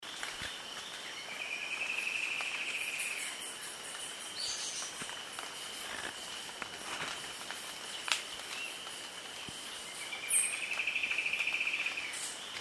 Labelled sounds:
Pygmy Antwren (Myrmotherula brachyura)
- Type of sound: song
- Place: Shaime cutoff road, Zamora-Chinchipe, Ecuador
- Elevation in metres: 950
- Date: 2015-05-10 07:10
- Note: Along a small trail in rather nutrient-poor soil forest